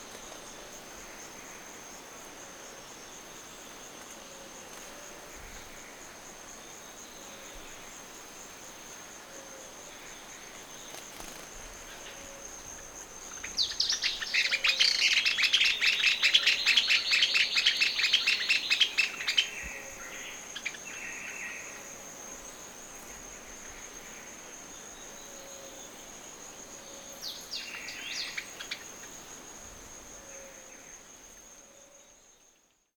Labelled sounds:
Yellow Tyrannulet (Capsiempis flaveola)
- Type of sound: song